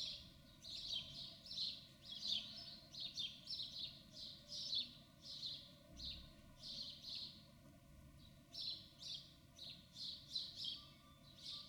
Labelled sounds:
House Sparrow (Passer domesticus)